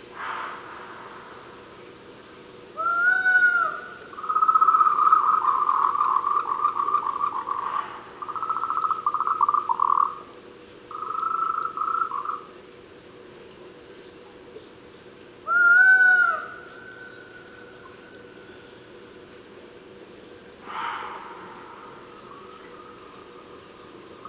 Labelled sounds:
Brown Wood Owl (Strix leptogrammica)
- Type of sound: song